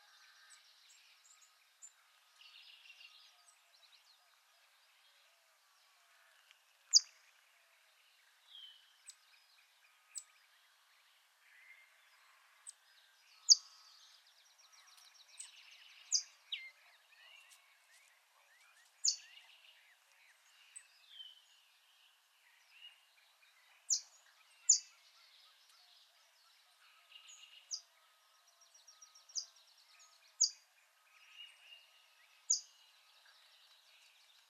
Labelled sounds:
Rufous-winged Sparrow (Peucaea carpalis)